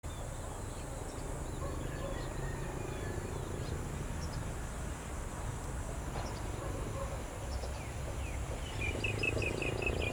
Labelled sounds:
White Wagtail (Motacilla alba)
- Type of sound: flight call
- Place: Tambon Mae Win, อำเภอ แม่วาง, Chang Wat Chiang Mai, Thailand
- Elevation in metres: 420
- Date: 2018-11-18 17:30